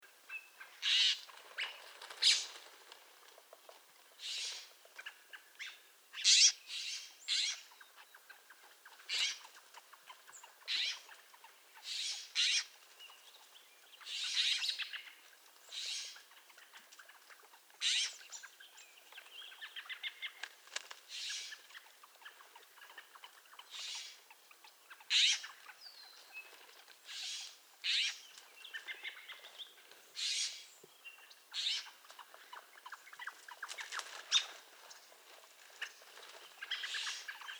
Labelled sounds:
Woodhouse's Scrub Jay (Aphelocoma woodhouseii)
- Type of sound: call
- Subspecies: nevadae
- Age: adult
- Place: Silver Creek, Cave Creek Canyon, Cochise County, Arizona, United States
- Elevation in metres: 1500
- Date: 2022-10-13 08:09
- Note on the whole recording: loose aggregation attracted by acorns (in the midst of many frugivores)